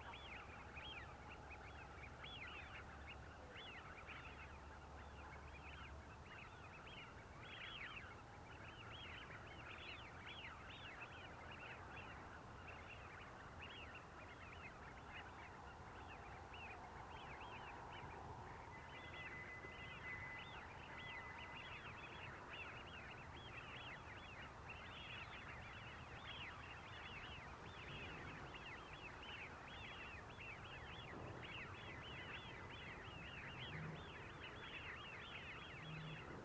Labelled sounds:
Eurasian Wigeon (Mareca penelope)
- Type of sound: call